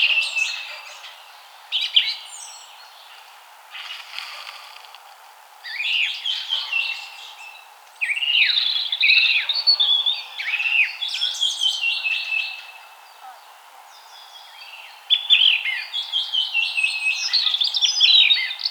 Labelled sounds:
Song Thrush (Turdus philomelos)
- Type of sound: song